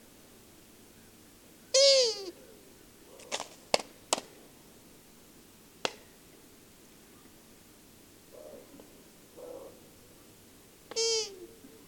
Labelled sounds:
Long-eared Owl (Asio otus)
- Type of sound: flight call, song
- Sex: female, male
- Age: adult
- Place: Rimbo, Stockholms län, Sweden
- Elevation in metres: 20
- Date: 2021-04-14 00:09
- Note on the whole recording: Wing clapping 00:00 and 03:10